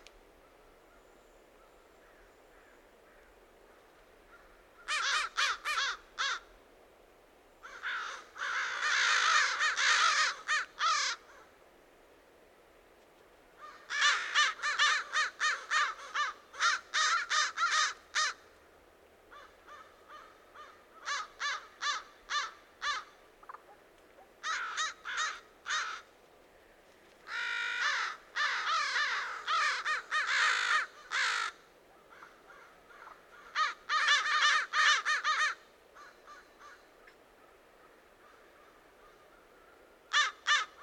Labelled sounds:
American Crow (Corvus brachyrhynchos)
- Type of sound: call